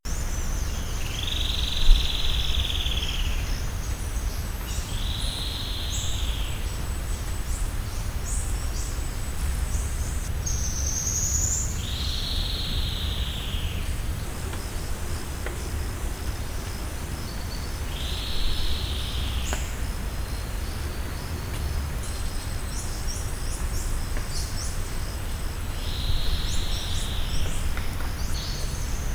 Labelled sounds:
Olivaceous Woodcreeper (Sittasomus griseicapillus)
- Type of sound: song
- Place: Plantation Road, Panama Province, Panama
- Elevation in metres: 170
- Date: 2017-12-23 09:04
- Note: Five songs sung by two Olivaceous Woodcreepers within about 8 minutes, edited here. Pecking was the a female Crimson-crested Woodpecker